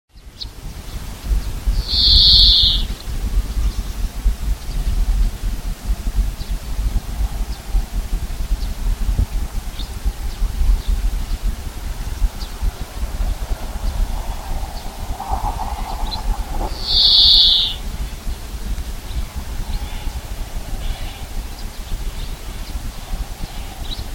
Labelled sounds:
European Greenfinch (Chloris chloris)
- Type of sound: call
- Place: Zlatinata, Strelcha, Pazardzhik Province, Bulgaria
- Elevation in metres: 480
- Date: 2015-08-02 17:49